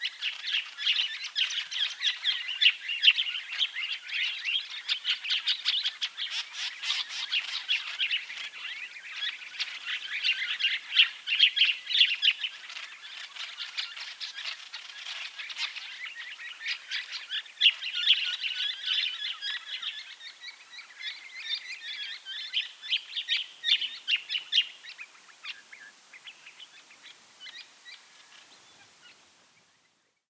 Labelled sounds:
White-browed Woodswallow (Artamus superciliosus)